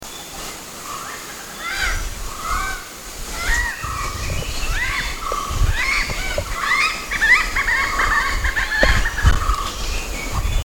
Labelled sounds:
Malabar Grey Hornbill (Ocyceros griseus)
- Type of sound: call
- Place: Top Slip, Indira Gandhi National Park, Coimbatore, Tamil Nadu, India
- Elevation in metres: 751
- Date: 2010-01-19